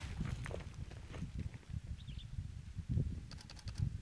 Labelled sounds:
Cassin's Finch (Haemorhous cassinii)
- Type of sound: call
- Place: Paicines, San Benito County, California, United States
- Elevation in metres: 1400
- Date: 2015-11-14 08:30
- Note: Female/immature seen and heard at close range along the road. Heard calling while flying over, then lured back with recording. Conditions: clear sky, Beaufort 3, 43 F